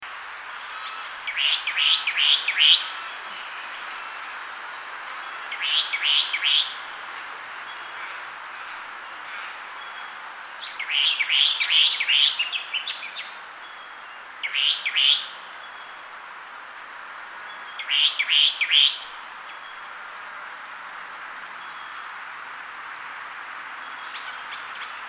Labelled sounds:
Restless Flycatcher (Myiagra inquieta)
- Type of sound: song
- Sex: male
- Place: Yea Wetlands, Victoria, Australia
- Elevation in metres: 170
- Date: 2015-10-13 11:52